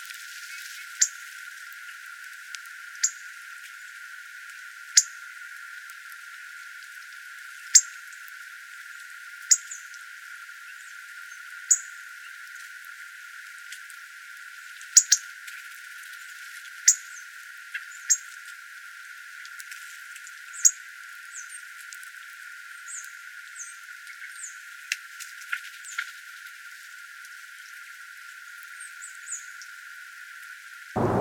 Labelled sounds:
Hawfinch (Coccothraustes coccothraustes)
- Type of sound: call